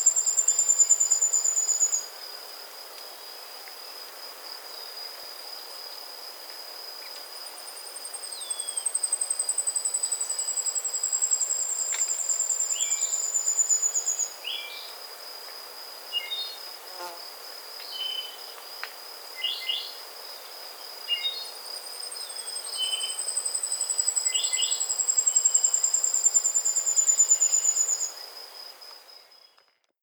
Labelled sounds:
Indigo Flowerpiercer (Diglossa indigotica)
- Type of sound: song